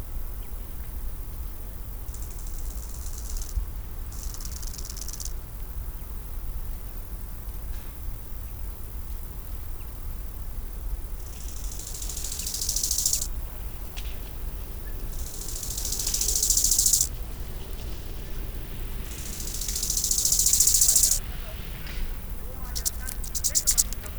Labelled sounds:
Chorthippus biguttulus
- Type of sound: courtship song